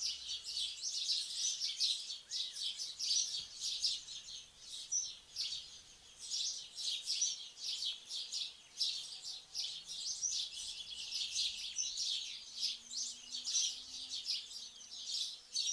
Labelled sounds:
House Sparrow (Passer domesticus)